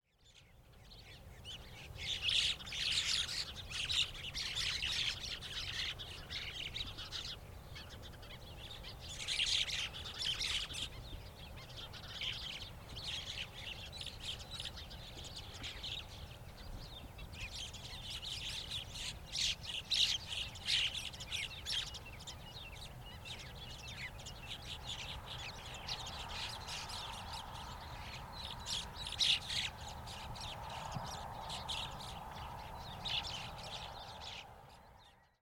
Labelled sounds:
Bank Myna (Acridotheres ginginianus)
- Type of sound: call, flight call
- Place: Ajban Farm, United Arab Emirates
- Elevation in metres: 40
- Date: 2021-02-26 07:30
- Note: Birds calling from near nesting holes in low, sandy bank. Calling from bank and making low flights over area